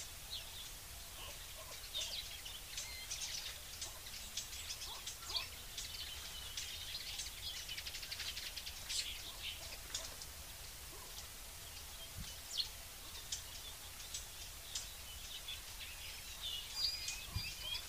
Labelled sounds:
Common Linnet (Linaria cannabina)